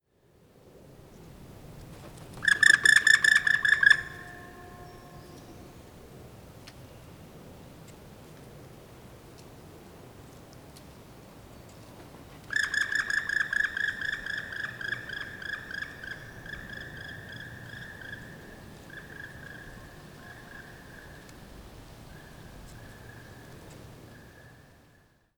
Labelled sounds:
Black Woodpecker (Dryocopus martius)
- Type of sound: flight call
- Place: Tychy, Mikołów County, śląskie, Poland
- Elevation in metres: 300
- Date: 2020-03-14 12:04